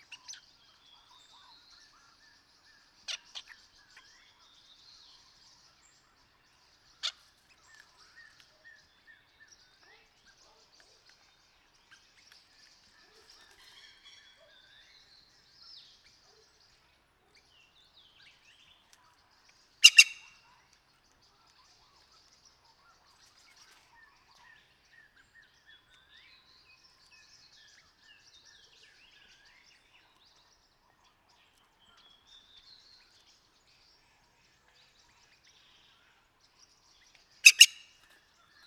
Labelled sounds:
White-tailed Jay (Cyanocorax mystacalis)